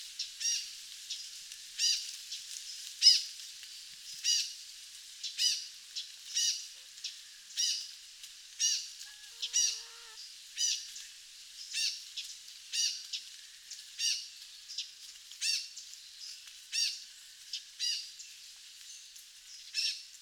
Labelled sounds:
Grey Catbird (Dumetella carolinensis)
- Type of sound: call
- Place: El Arrozal, Hidalgotitlán Municipality, Veracruz, Mexico
- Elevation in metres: 10
- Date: 2021-01-20 11:00